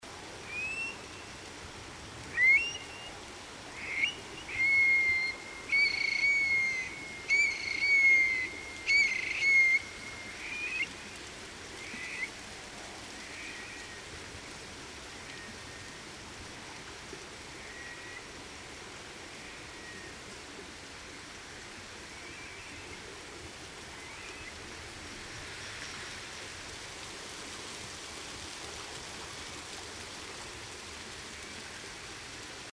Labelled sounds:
Eurasian Stone-curlew (Burhinus oedicnemus)
- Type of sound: call
- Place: Alfés, el Segrià, Catalunya, Spain
- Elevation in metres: 220
- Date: 2023-07-22 22:00
- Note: At dusk. Windy